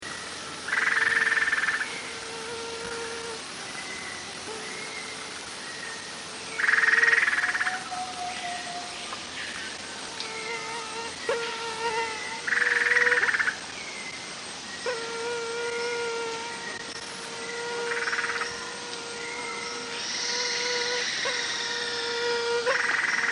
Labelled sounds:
Grey Antbird (Cercomacra cinerascens)
- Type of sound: call
- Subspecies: sclateri
- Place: Tuichi-Hondo, 30 km se of Chalalan; Madidi NP, La Paz, Bolivia
- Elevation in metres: 350
- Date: 2001-02-28 16:33
- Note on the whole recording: Bennett: This was a response to playback (...) The sound was given for ages before I located it, and I suspect it to be a contact call sound, not alarm